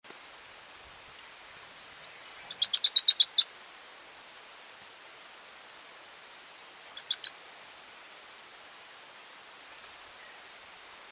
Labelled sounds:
Scale-throated Earthcreeper (Upucerthia dumetaria)
- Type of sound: begging call, call
- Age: juvenile
- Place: Estancia la Ascensión, Lago Buenos Aires, Santa Cruz, Argentina
- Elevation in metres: 220
- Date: 2018-02-20 12:30
- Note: Partial song on cliffs around lagoon about 20ft away